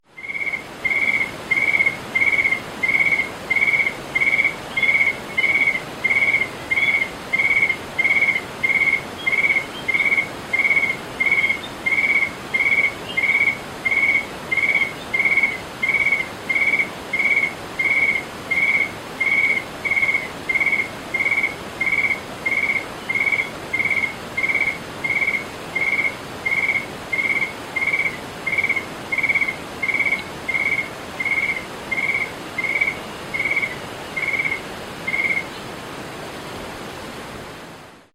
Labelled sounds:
Tatama Tapaculo (Scytalopus alvarezlopezi)
- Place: Mistrato, Risaralda, sendero costa rica, Colombia
- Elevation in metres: 1600
- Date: 2020-09-20 16:00